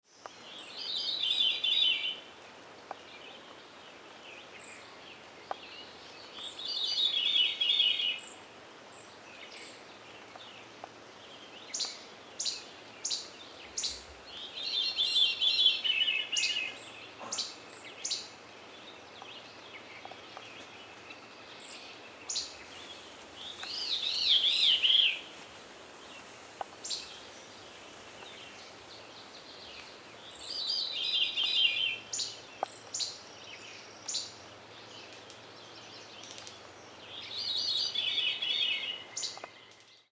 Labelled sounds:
Veery (Catharus fuscescens)
- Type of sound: song
- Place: Revelstoke, Columbia-Shuswap, British Columbia, Canada
- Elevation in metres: 440
- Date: 2016-06-23 08:30